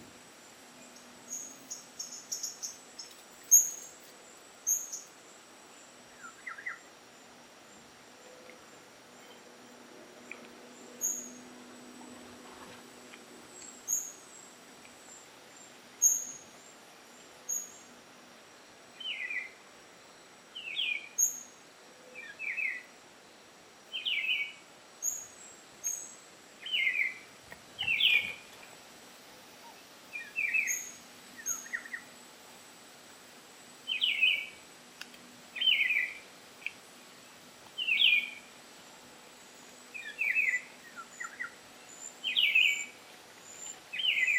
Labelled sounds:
Buff-throated Saltator (Saltator maximus)